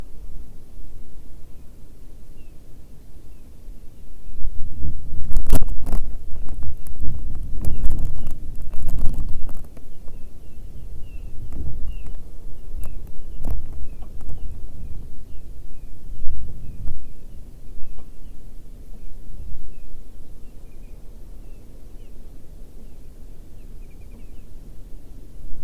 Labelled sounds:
Ruddy Turnstone (Arenaria interpres)
- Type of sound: call, flight call, nocturnal flight call
- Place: Flamborough, East Riding of Yorkshire, United Kingdom
- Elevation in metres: 40
- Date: 2022-04-09 01:30